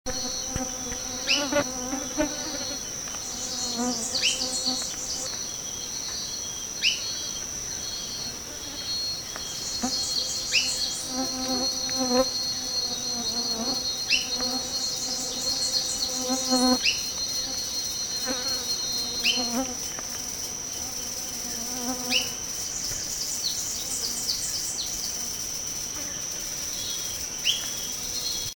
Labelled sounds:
Stripe-necked Tody-Tyrant (Hemitriccus striaticollis)
- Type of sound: call
- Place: Puerto Lopez, Meta, Colombia
- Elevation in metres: 170
- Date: 2013-03-06 11:30